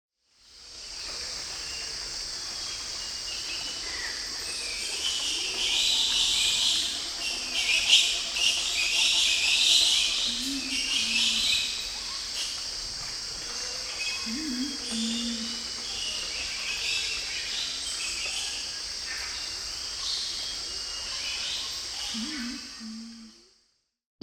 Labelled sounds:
Black Lory (Chalcopsitta atra)
- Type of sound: flight call
- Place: near Malagufuk, Klasow Valley, Sorong, Papua Barat, Indonesia
- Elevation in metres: 100
- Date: 2019-08-18 07:30